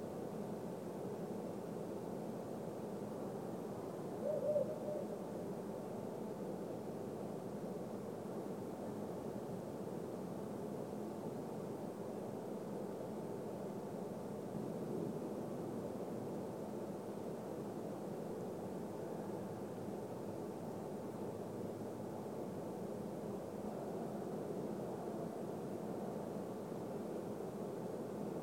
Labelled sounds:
Himalayan Owl (Strix nivicolum)
- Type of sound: song